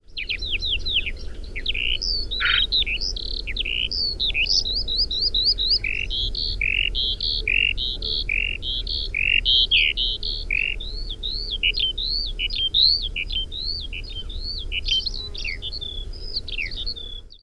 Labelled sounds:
Eurasian Skylark (Alauda arvensis)
- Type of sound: song
- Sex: male
- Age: adult
- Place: La Verdiere, Var, Provence-Alpes-Côte d'Azur, France
- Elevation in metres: 500
- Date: 2020-04-27 08:00